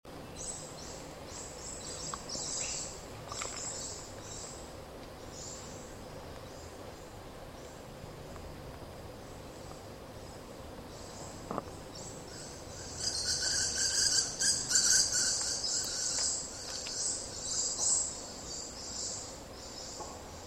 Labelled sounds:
Goldie's Lorikeet (Glossoptilus goldiei)
- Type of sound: call
- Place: Rondon Ridge, Mount Hagen, Dei District, Western Highlands Province, Papua New Guinea
- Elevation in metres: 1600
- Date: 2014-04-20 09:00